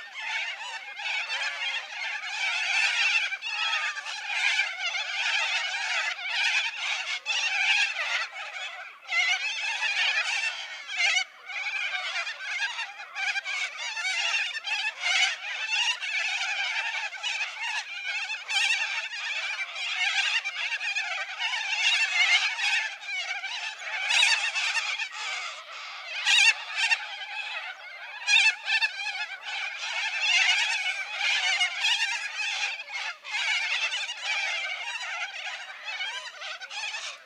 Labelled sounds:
Little Corella (Cacatua sanguinea)